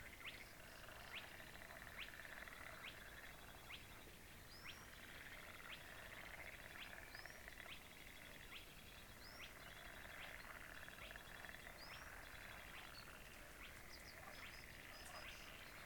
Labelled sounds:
Baillon's Crake (Zapornia pusilla)
- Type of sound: song